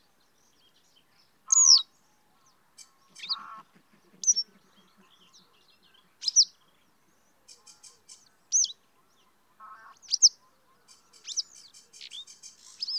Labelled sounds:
Western Yellow Wagtail (Motacilla flava)
- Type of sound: song
- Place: Asköviken, Västerås, Sweden
- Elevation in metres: 10
- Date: 2016-05-08 04:19